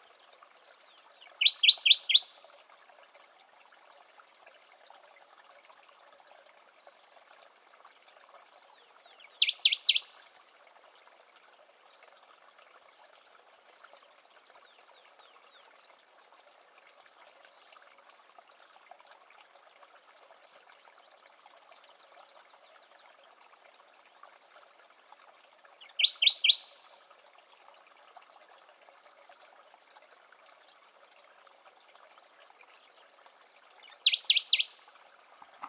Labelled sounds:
Dusky Warbler (Phylloscopus fuscatus)
- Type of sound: song